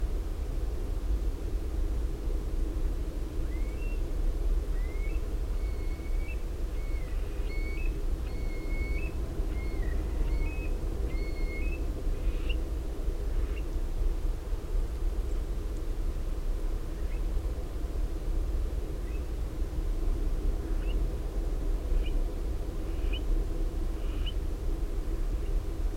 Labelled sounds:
Eurasian Stone-curlew (Burhinus oedicnemus)
- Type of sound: nocturnal flight call
- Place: North Norfolk District (near Northrepps), Norfolk, England, United Kingdom
- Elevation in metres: 50
- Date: 2020-04-11 01:30